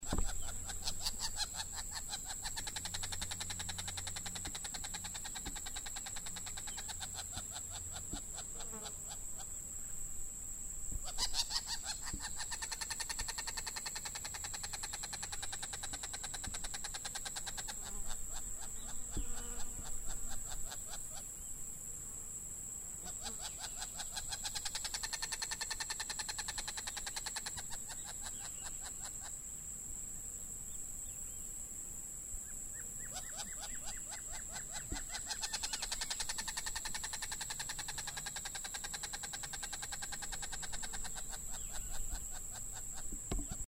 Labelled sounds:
Wattled Jacana (Jacana jacana)
- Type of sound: call
- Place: Dibulla, La Guajira, Colombia
- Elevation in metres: 0
- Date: 2017-07-26 08:20